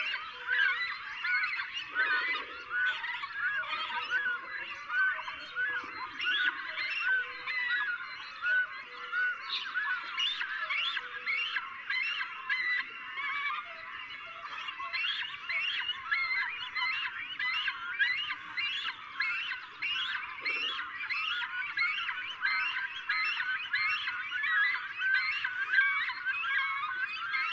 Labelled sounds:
Great Cormorant (Phalacrocorax carbo)